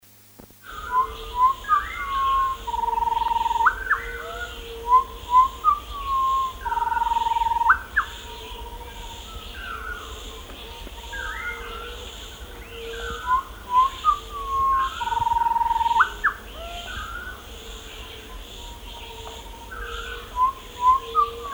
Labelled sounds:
Rufous-and-white Wren (Thryophilus rufalbus)
- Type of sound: song
- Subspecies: cumanensis
- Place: Reserva Los Besotes_Vereda Los Besotes (Cerro Los Besotes), municipio Valledupar, Cesar, Colombia
- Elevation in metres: 360
- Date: 2001-05-22 10:19